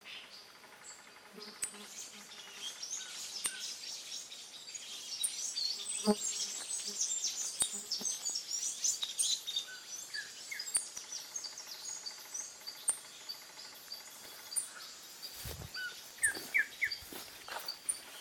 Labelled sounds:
Palm Tanager (Thraupis palmarum)
- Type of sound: song
- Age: adult
- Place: Sinop, Mato Grosso, Rio azul, Brazil
- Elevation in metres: 320
- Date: 2022-09-22 16:44
- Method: in the hand